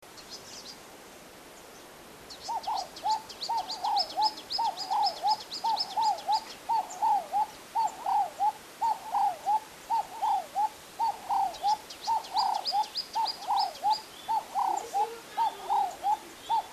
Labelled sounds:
Ring-necked Dove (Streptopelia capicola)
- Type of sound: song
- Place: Noru Moru Lodge, near Mt Kenya, Kenya
- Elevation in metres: 1950
- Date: 2011-04-24